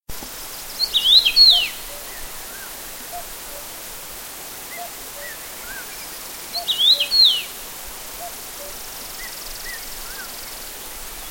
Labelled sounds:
Common Rosefinch (Carpodacus erythrinus)
- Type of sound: song
- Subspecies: roseatus
- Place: Bei Mu-Ping area, Wolong-Balang Shan highway, Sichuan, China
- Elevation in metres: 3300
- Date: 2011-05-15 09:00